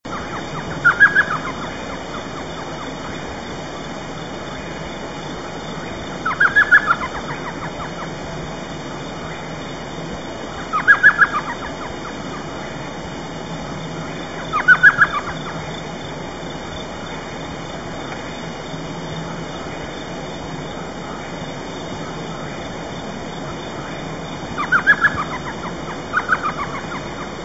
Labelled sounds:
Elf Owl (Micrathene whitneyi)
- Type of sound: call
- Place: Madera Canyon, Continental, AZ, United States
- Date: 1992-06-28